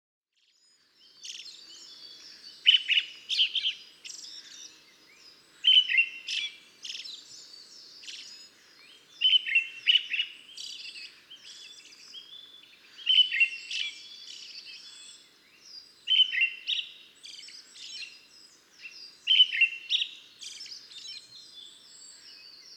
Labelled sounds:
Brown-headed Thrush (Turdus chrysolaus)